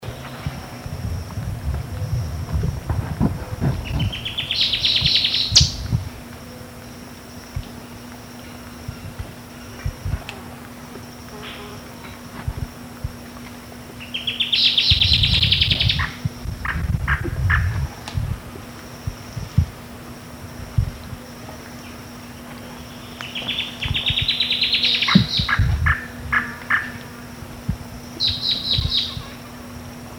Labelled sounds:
Pacific Antwren (Myrmotherula pacifica)
- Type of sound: song
- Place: Esmeraldas: Rio Santiago: downstream from La Pampa, Ecuador
- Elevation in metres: 1
- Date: 2001-06-14 12:15